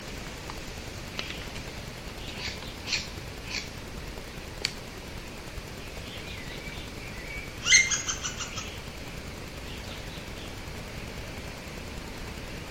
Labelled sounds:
Kaempfer's Woodpecker (Celeus obrieni)
- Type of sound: flight call
- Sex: male
- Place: Varjão, Goiás, Brazil
- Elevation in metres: 600
- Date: 2015-09-07 07:00
- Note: Um macho vocalizando durante o voo o seu son habitual e tambem o da fêmea